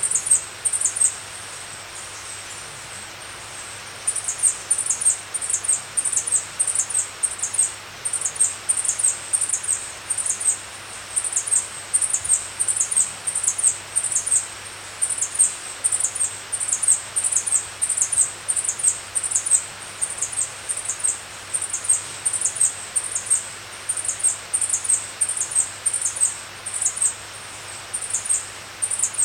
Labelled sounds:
Violet-headed Hummingbird (Klais guimeti)
- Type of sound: song